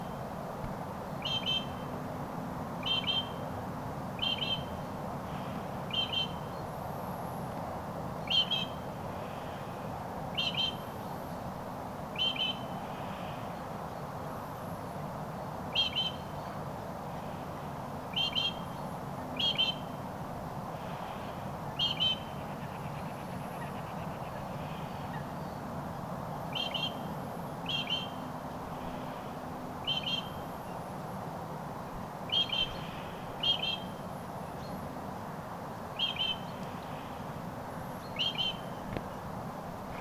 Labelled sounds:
Great Grey Shrike (Lanius excubitor)
- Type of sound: call
- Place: Marjal dels Moros (Sagunt), Valencia, Comunidad Valenciana, Spain
- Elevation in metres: 0
- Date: 2021-01-10 11:30